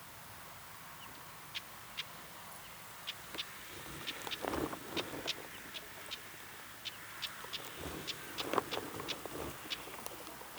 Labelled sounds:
Booted Warbler (Iduna caligata)